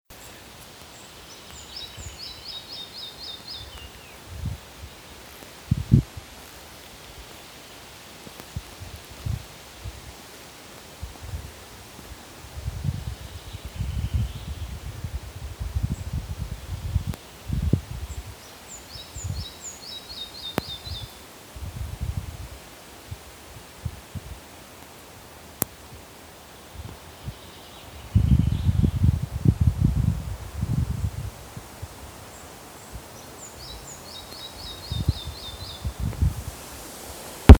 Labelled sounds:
Red-breasted Flycatcher (Ficedula parva)
- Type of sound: song
- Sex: male
- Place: Fagersta, Fagersta Municipality, Västmanlands län, Sweden
- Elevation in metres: 150
- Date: 2021-06-13 13:00